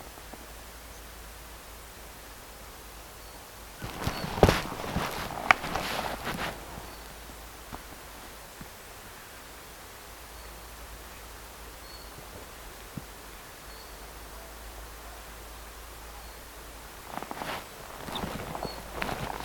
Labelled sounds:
Common Chiffchaff (Phylloscopus collybita)
- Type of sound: call
- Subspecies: tristis
- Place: Ebeltoft, Syddjurs Municipality, Central Denmark Region, Denmark
- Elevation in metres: 0
- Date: 2022-10-15 10:30